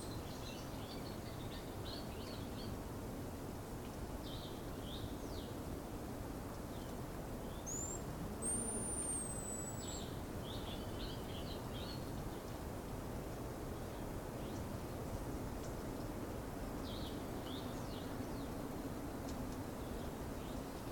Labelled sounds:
Barred Fruiteater (Pipreola arcuata)